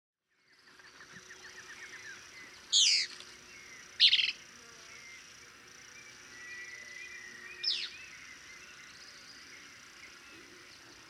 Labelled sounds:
Plain-crested Elaenia (Elaenia cristata)
- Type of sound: song
- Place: Zanderij, Airport area, Suriname
- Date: 2014-03-14